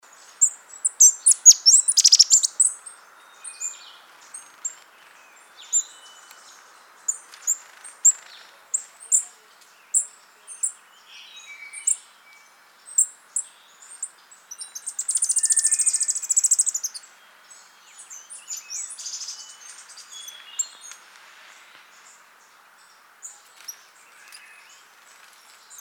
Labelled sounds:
Sooty-capped Bush Tanager (Chlorospingus pileatus)
- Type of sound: song
- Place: Savegre Valley, Cerro de la Muerte, San José, Costa Rica
- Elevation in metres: 2400
- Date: 2019-02-15